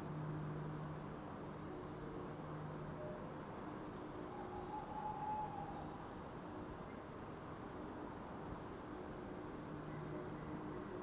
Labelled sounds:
Tawny Owl (Strix aluco)
- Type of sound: song